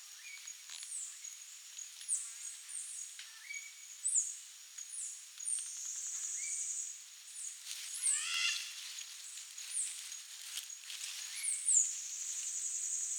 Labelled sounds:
Black-billed Amazon (Amazona agilis)
- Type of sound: call